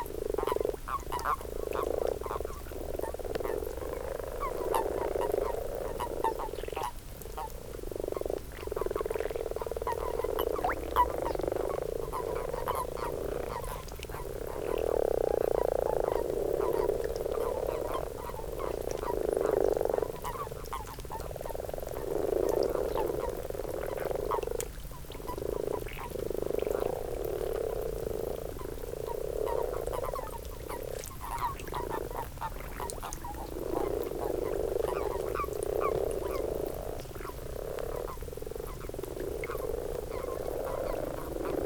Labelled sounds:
Common Frog (Rana temporaria)
- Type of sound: advertisement call